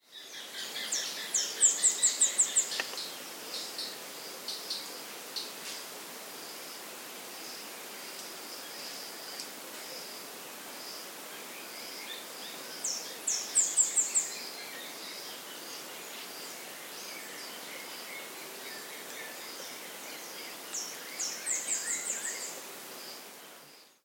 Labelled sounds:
Saffron-billed Sparrow (Arremon flavirostris)
- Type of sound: song
- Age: adult, uncertain
- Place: Parque Nacional de Ilha Grande, São Jorge do Patrocínio, Paraná., Brazil
- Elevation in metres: 380
- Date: 2020-10-27 14:30